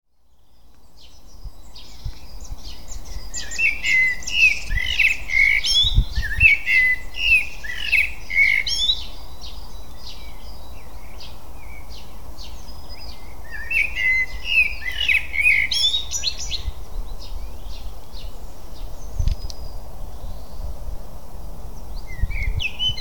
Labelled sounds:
Common Blackbird (Turdus merula)
- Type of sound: song
- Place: Fiskarsinmäki, Lasilaakso, Espoo, Uusimaa, Finland
- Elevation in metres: 10
- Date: 2014-04-16 15:14